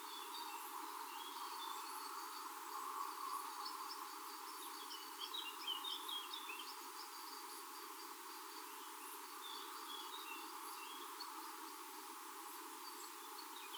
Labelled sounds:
Common Blackbird (Turdus merula)